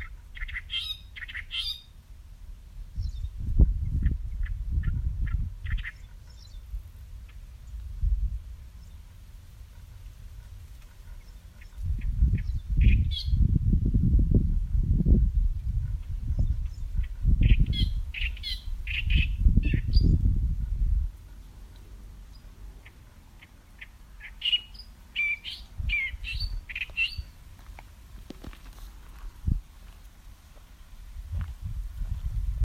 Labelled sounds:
Clamorous Reed Warbler (Acrocephalus stentoreus)
- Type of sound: song